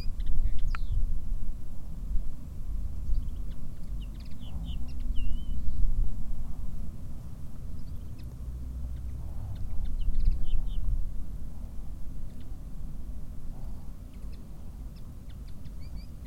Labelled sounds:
Common Linnet (Linaria cannabina)